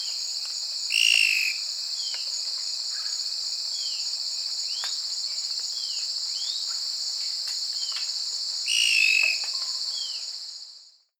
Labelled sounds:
Double-banded Pygmy Tyrant (Lophotriccus vitiosus)
- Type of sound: call, song
- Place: Reserva Natural Palmarí, Rio Javarí, AM, Brazil
- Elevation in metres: 80
- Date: 2018-09-27 08:30